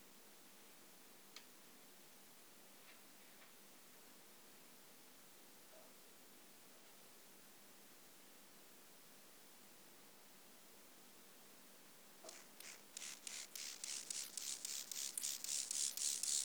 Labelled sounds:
Chorthippus mollis
- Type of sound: calling song